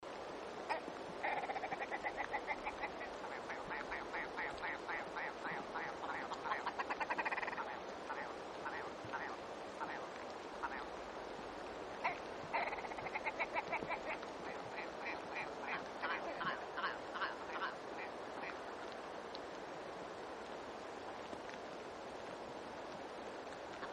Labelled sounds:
Willow Ptarmigan (Lagopus lagopus)
- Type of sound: call
- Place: Blind Creek, Denali National Park, Alaska, United States
- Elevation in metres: 1061
- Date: 2014-07-19 01:06